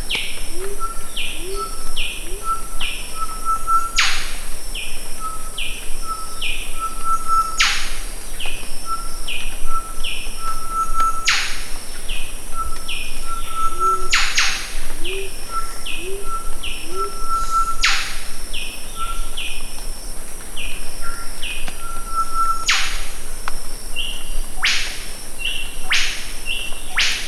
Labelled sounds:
Oriole Whistler (Pachycephala orioloides)
- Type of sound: song